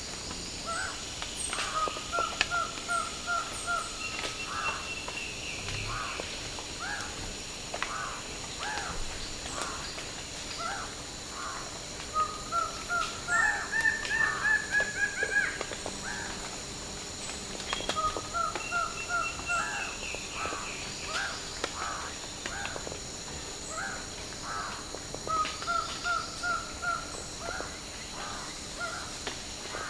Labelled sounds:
White-shouldered Antshrike (Thamnophilus aethiops)